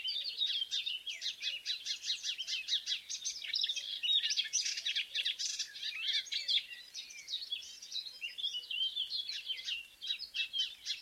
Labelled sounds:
Melodious Warbler (Hippolais polyglotta)
- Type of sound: song